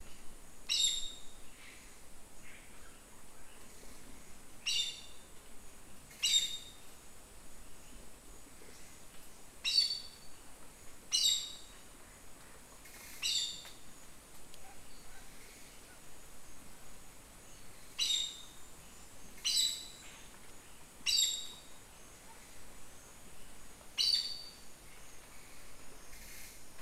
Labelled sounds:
Chestnut-eared Aracari (Pteroglossus castanotis)
- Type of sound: song
- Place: Sinchichicta 2, Orellana, Ecuador
- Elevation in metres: 220
- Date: 2014-08-10 12:00